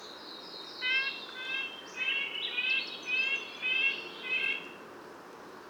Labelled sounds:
Red-breasted Nuthatch (Sitta canadensis)
- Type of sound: song
- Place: LC Gunn Park, Canada
- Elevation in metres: 600
- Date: 2022-06-30 08:00